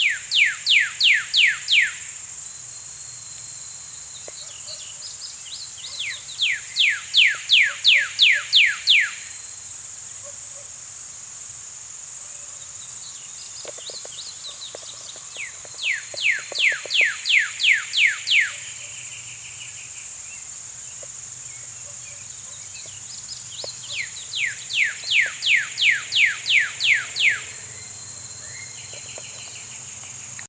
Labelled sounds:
Northern Cardinal (Cardinalis cardinalis)
- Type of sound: song